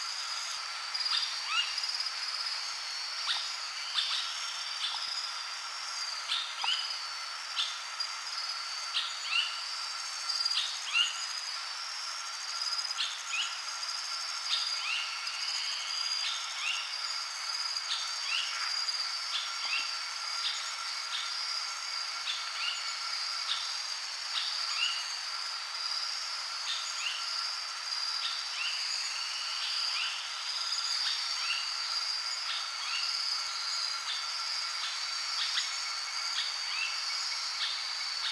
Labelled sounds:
Pernambuco Foliage-gleaner (Automolus lammi)